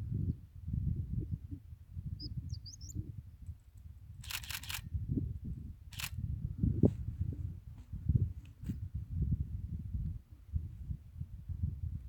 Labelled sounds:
Horned Lark (Eremophila alpestris)